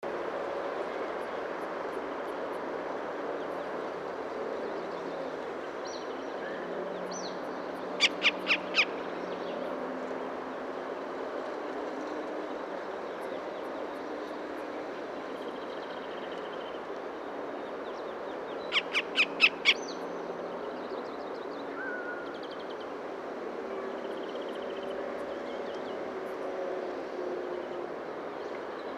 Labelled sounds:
Swamp Harrier (Circus approximans)
- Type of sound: call
- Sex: male
- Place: Christchurch, Christchurch City, Canterbury, New Zealand
- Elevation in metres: 0
- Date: 2013-10-19 17:30